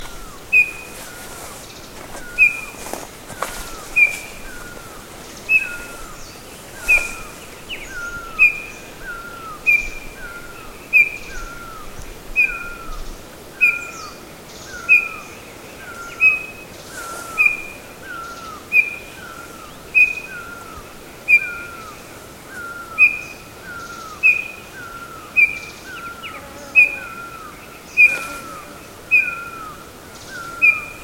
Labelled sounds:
Giant Nuthatch (Sitta magna)
- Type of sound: song
- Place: Tambon Mae Na, Amphoe Chiang Dao, Chang Wat Chiang Mai, Thailand
- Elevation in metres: 1500
- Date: 2014-01-16 06:30